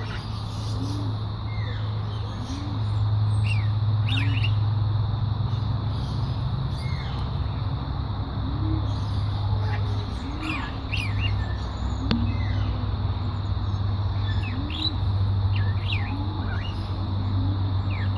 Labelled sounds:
Sulawesi Ground Dove (Gallicolumba tristigmata)